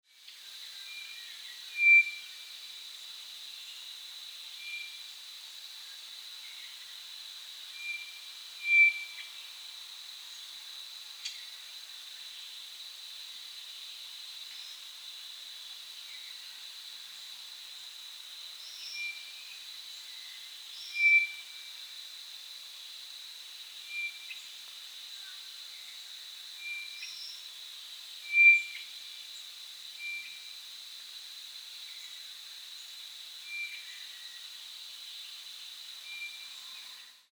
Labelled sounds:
Rwenzori Batis (Batis diops)
- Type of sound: song
- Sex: male
- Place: Echuya Central Forest Reserve, Kabale, Western Region, Uganda
- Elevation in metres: 2400
- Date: 2015-02-25 08:20